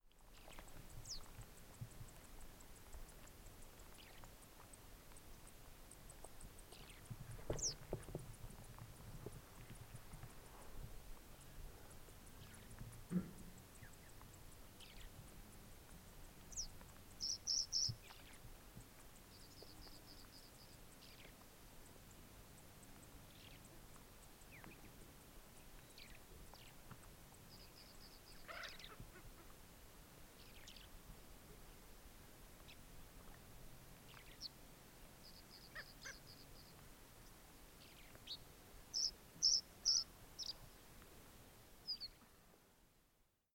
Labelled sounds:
Pallas's Reed Bunting (Emberiza pallasi)
- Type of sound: call, song
- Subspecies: lydiae
- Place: Sweet Gobi Geolodge, Mongolia
- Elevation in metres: 1400
- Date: 2019-07-24 06:00
- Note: Song and quiet, somewhat wagtail-like calls of male on bushes in sandy desert closer to Ger Camp. Also Asian Short-toed Lark calling in background. High pass filter at 1kHz/12db applied. Probably different individual from that featured in XC495883; several territorial males in fairly close proximity in area